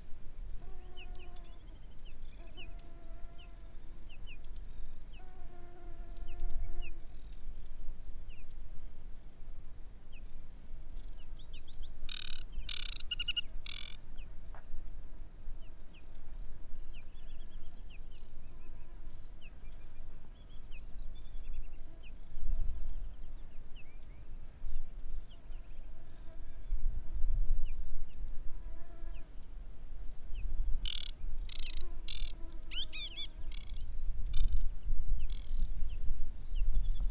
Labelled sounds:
Aquatic Warbler (Acrocephalus paludicola)
- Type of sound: song